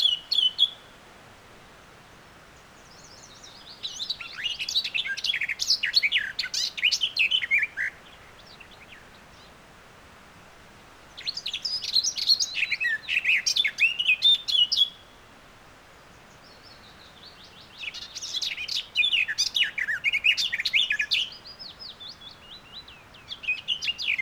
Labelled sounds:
Garden Warbler (Sylvia borin)